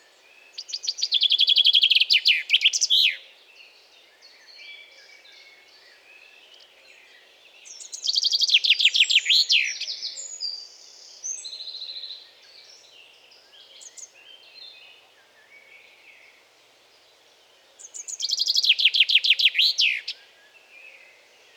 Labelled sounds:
Common Chaffinch (Fringilla coelebs)
- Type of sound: song
- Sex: male
- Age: adult
- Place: Hersfeld-Rotenburg (near Wildeck), Kassel, Hessen, Germany
- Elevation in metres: 220
- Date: 2022-06-01 17:30